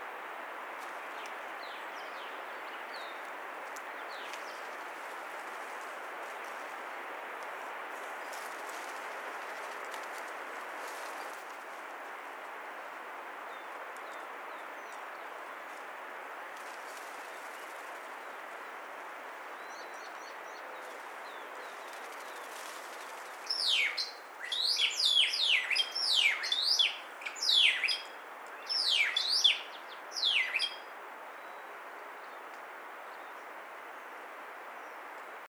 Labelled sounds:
Scrub Blackbird (Dives warczewiczi)
- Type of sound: song